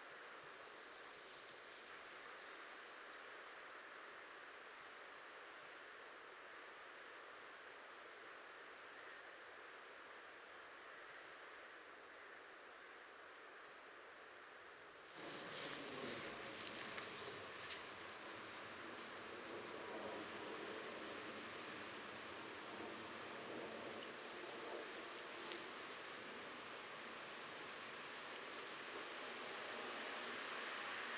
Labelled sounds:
Goldcrest (Regulus regulus)
- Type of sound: call